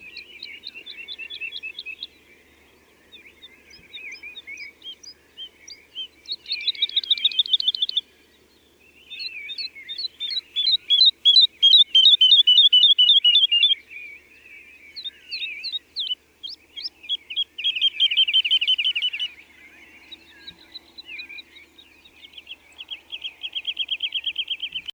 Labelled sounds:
Woodlark (Lullula arborea)
- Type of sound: song